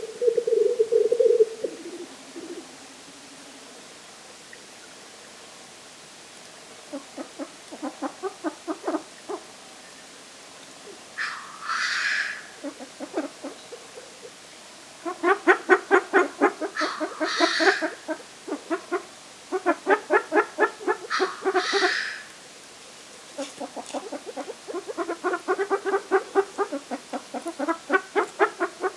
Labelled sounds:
Black Grouse (Lyrurus tetrix)
- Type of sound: song